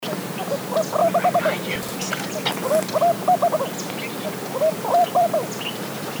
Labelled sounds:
Laughing Dove (Spilopelia senegalensis)
- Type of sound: song
- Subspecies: cambayensis
- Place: North of Siyana, Rajasthan, India
- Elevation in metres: 280
- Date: 2014-01-17 16:45